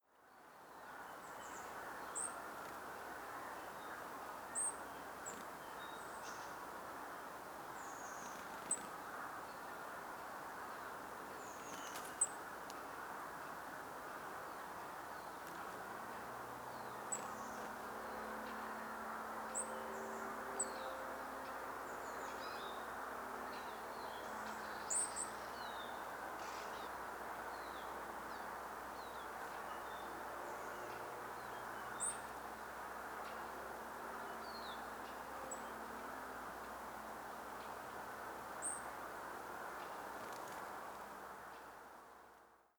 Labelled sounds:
Goldcrest (Regulus regulus)
- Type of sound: call
- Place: Gmina Żmigród (near Łapczyce), trzebnicki, Województwo dolnośląskie, Poland
- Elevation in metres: 90
- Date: 2020-10-24 16:04